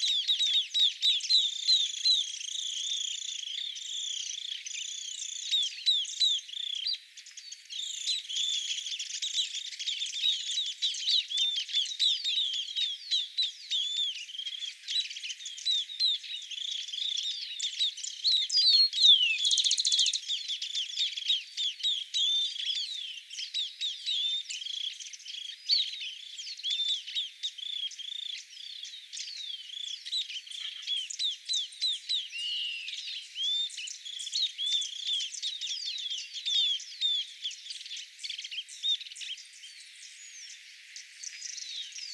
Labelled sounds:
Southern Beardless Tyrannulet (Camptostoma obsoletum)